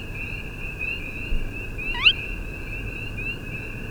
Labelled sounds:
Sora (Porzana carolina)
- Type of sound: nocturnal flight call
- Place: Township Of Cavan Monaghan (near Millbrook), Peterborough County, Ontario, Canada
- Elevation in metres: 260
- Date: 2023-05-10 22:30